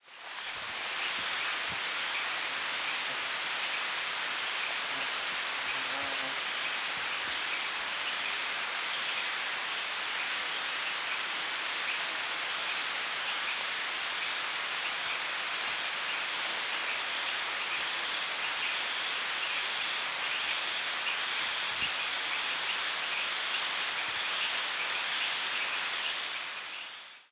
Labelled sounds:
Pectoral Sparrow (Arremon taciturnus)
- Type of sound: call
- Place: Roura, Montagne des Chevaux, French Guiana
- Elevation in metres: 110
- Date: 2020-04-02 18:30